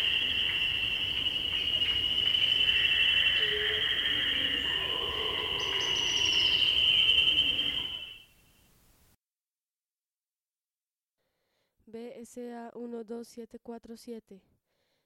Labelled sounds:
Band-tailed Guan (Penelope argyrotis)
- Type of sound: song